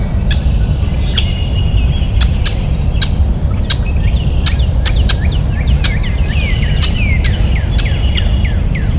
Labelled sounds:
Red-winged Blackbird (Agelaius phoeniceus)
- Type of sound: call
- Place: Michigan, Pte. Mouillee SGA, United States
- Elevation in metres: 175
- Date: 2007-05-01